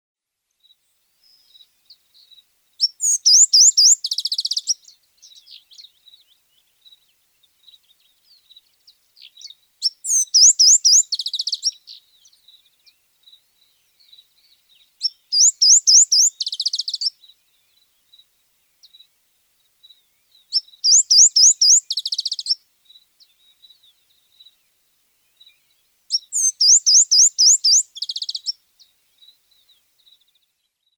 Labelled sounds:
Chaco Sparrow (Rhynchospiza strigiceps)
- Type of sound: song
- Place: Paso de Las Tropas, Villa General Belgrano, Calamuchita, Cordoba, Argentina
- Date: 2002-11-30